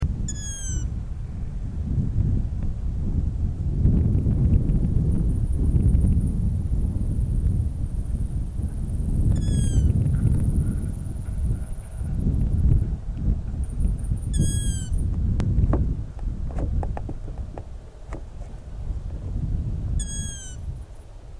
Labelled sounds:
Long-eared Owl (Asio otus)
- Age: juvenile
- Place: Gmina Komarów-Osada (near Wolica Śniatycka), zamojski, Lublin Voivodeship, Poland
- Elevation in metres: 240
- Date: 2012-09-25 22:00